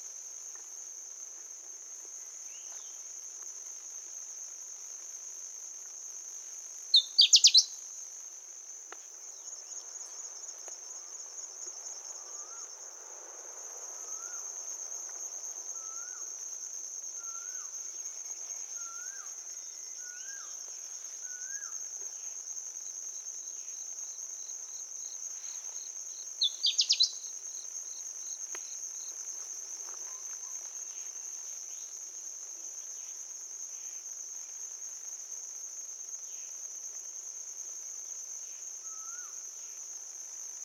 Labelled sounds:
Pale-footed Bush Warbler (Urosphena pallidipes)
- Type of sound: song